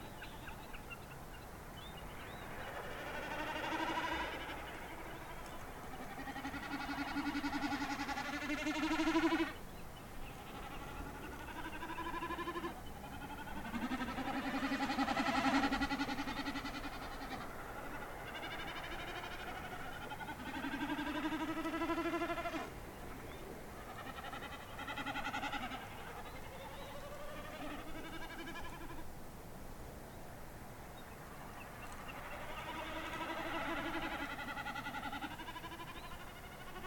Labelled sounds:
Common Snipe (Gallinago gallinago)